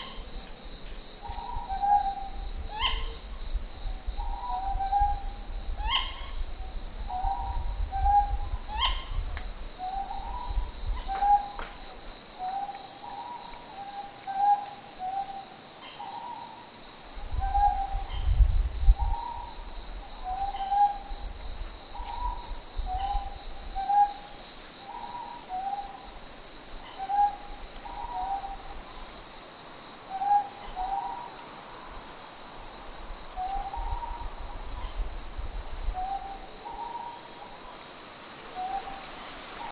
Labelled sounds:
Ryukyu Scops Owl (Otus elegans)
- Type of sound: song